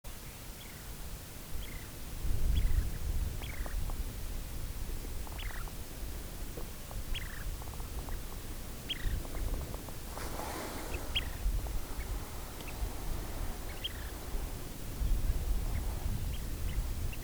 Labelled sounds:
Kentish Plover (Charadrius alexandrinus)
- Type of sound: call, song
- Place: Zhalagash District, Kyzylorda Province, Kazakhstan
- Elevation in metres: 100
- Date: 2014-04-30 18:30